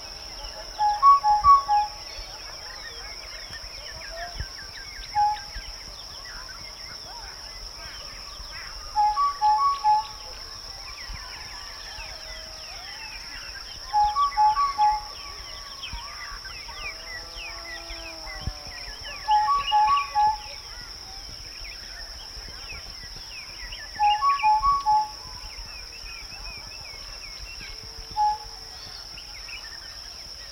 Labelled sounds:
Tropical Boubou (Laniarius major)
- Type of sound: song